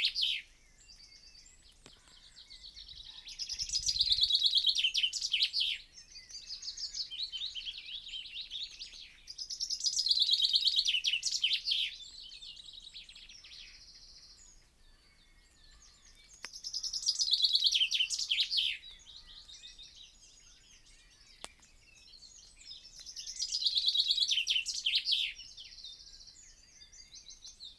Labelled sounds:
Common Chaffinch (Fringilla coelebs)
- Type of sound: song